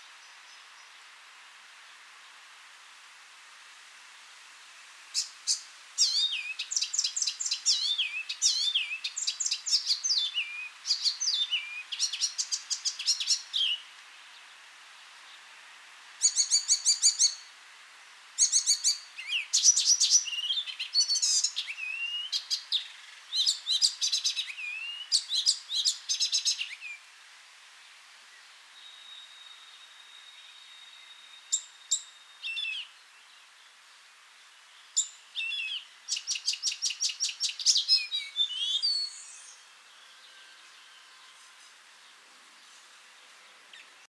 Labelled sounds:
Icterine Warbler (Hippolais icterina)
- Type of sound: song